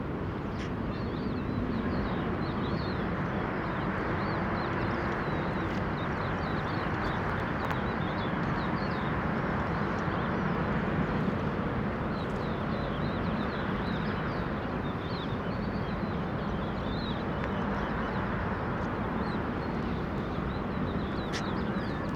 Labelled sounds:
Pied Wheatear (Oenanthe pleschanka)
- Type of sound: call
- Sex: male
- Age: adult
- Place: Dubai, Dubai, United Arab Emirates
- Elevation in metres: 0
- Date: 2023-03-30 07:00